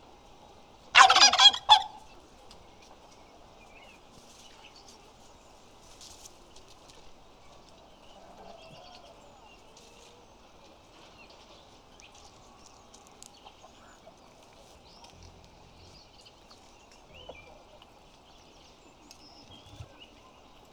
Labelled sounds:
Wild Turkey (Meleagris gallopavo)
- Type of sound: song